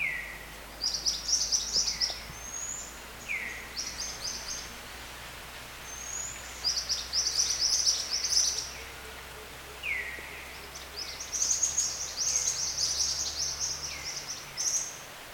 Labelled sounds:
Bar-winged Flycatcher-shrike (Hemipus picatus)
- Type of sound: song